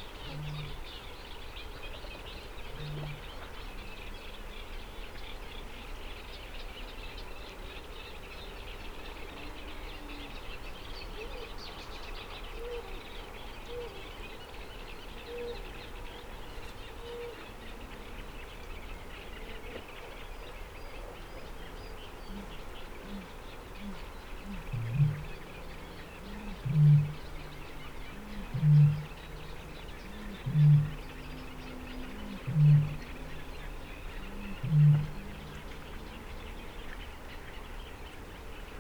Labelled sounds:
Eurasian Bittern (Botaurus stellaris)
- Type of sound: song